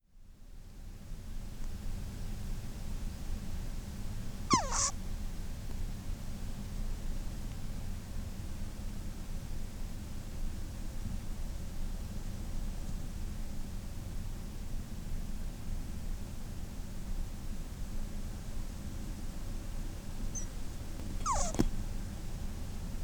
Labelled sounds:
European Robin (Erithacus rubecula)
- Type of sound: aberrant
- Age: juvenile
- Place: Gemeinde Frauenkirchen, Neusiedl am See, Burgenland, Austria
- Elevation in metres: 120
- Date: 2022-09-22 13:00
- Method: in the hand
- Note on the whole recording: First-year Robin caught at standardized bird ringing station, giving strange sounds from the net, in the cloth bag and in the hand during ringing. Infestation with lung worms was suggested as a possible cause, but I have no idea